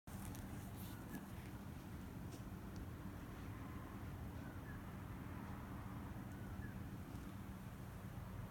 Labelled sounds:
Common Poorwill (Phalaenoptilus nuttallii)
- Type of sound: song
- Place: Centennial, Arapahoe County, Colorado, United States
- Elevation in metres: 1700
- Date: 2018-05-08 01:00
- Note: This is a phone recording taken at 1:00 AM, May 8, 2018. The recording is faint, but 3 obvious calls can be heard and each sounds like a whip-poor-will calling. David Hill